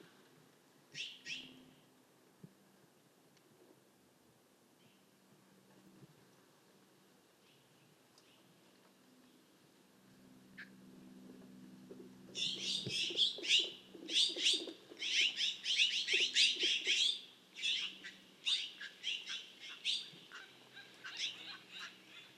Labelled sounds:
Mexican Jay (Aphelocoma wollweberi)
- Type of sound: call